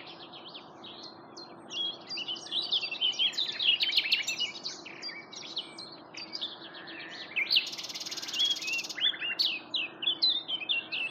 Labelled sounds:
Common Nightingale (Luscinia megarhynchos)
- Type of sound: song